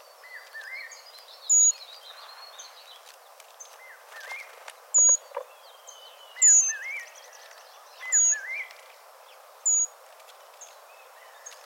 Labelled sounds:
Bar-tailed Treecreeper (Certhia himalayana)
- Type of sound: call